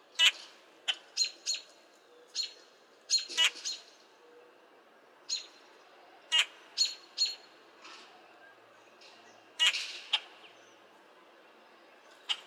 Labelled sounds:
Common Grackle (Quiscalus quiscula)
- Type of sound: call
- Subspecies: versicolor
- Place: Tawas Point State Park (near East Tawas), Iosco County, Michigan, United States
- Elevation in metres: 180
- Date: 2023-05-16 20:43